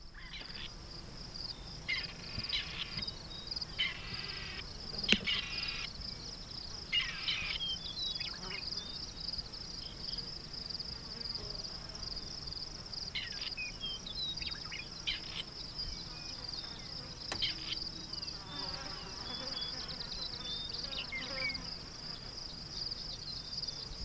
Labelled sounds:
Grey Partridge (Perdix perdix)
- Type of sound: call
- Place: Kevin Rim, Toole County, Montana, United States
- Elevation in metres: 1200
- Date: 2015-07-11 05:23